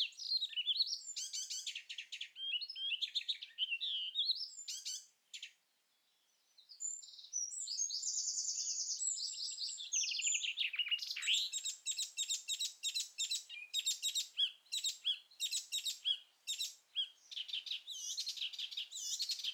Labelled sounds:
Icterine Warbler (Hippolais icterina)
- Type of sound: song